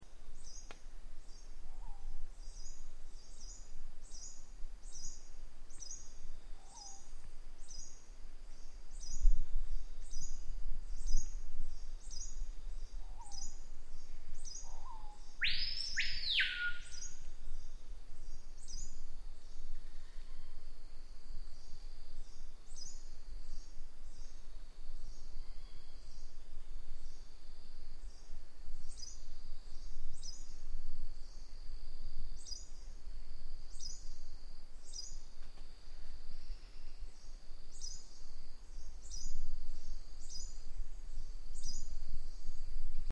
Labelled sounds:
Great-billed Hermit (Phaethornis malaris)
- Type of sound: song
- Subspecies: moorei
- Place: Yachana forest reserve, 17km SE Loreto, Napo Province, Ecuador
- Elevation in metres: 475
- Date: 2009-08-02 10:47